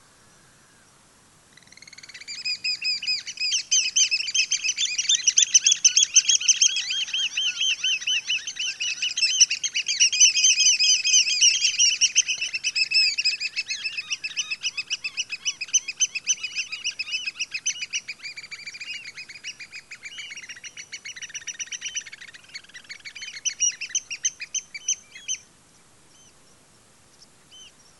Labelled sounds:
Eurasian Oystercatcher (Haematopus ostralegus)
- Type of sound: flight call
- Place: Ballycotton, County Cork, Ireland
- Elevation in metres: 0
- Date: 2022-07-26 07:00